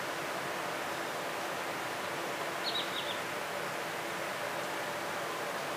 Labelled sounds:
Wood Sandpiper (Tringa glareola)
- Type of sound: nocturnal flight call
- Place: Montpellier, Hérault, Occitanie, France
- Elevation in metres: 40
- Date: 2024-05-04 23:21